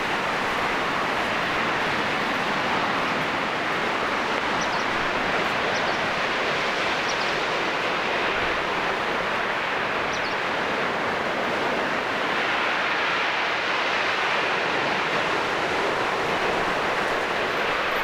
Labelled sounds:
Hume's Leaf Warbler (Phylloscopus humei)
- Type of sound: flight call
- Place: Eastbourne, East Sussex, England, United Kingdom
- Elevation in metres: 20
- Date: 2022-02-20 13:07
- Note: Bird flying between bushes. Winds of about 35 mph with gusts above 50 mph. No edits